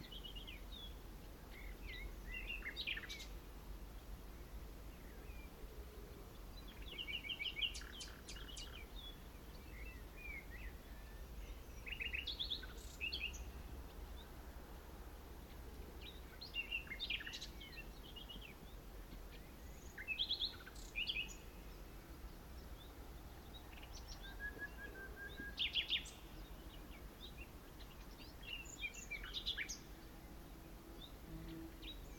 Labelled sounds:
Common Nightingale (Luscinia megarhynchos)
- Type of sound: song